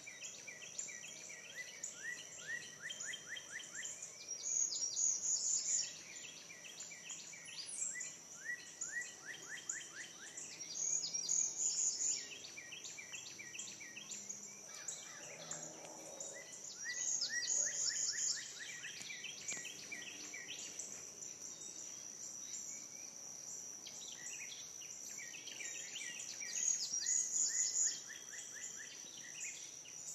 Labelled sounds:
Northern Parula (Setophaga americana)
- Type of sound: song